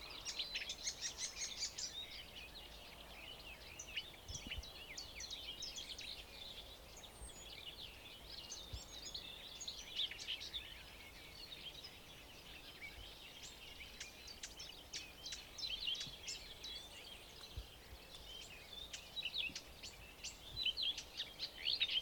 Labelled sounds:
Marsh Warbler (Acrocephalus palustris)
- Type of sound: song